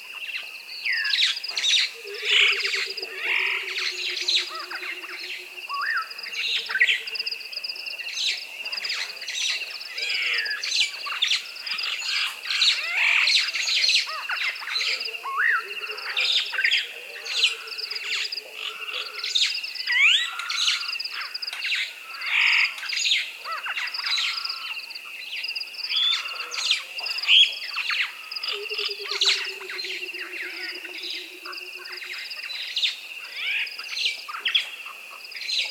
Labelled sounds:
Rüppell's Starling (Lamprotornis purpuroptera)
- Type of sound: song